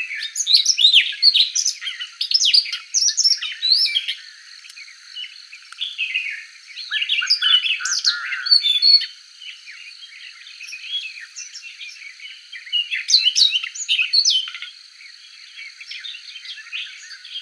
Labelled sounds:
Siberian Rubythroat (Calliope calliope)
- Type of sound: song